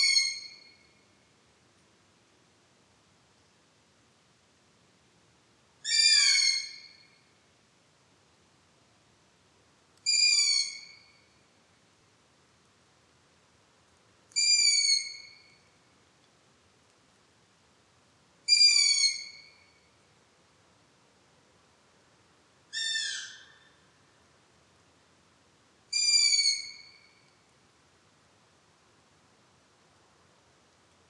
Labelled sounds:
Long-eared Owl (Asio otus)
- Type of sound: begging call